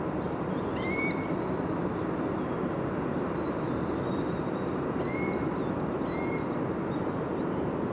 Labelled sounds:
Little Grebe (Tachybaptus ruficollis)
- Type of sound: nocturnal flight call
- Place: Savigny-sur-Orge, Essonne, Île-de-France, France
- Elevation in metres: 50
- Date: 2020-04-03 05:05